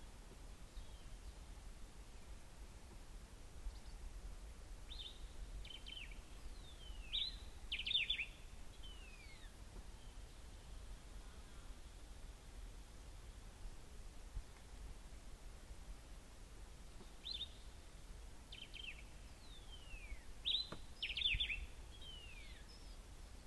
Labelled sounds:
Sombre Greenbul (Andropadus importunus)
- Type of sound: call